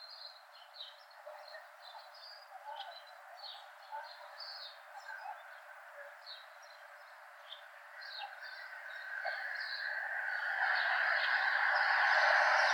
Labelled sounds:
Eurasian Tree Sparrow (Passer montanus)
- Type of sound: song